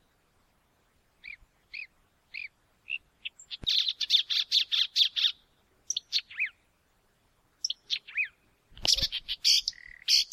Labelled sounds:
Marsh Warbler (Acrocephalus palustris)
- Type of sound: song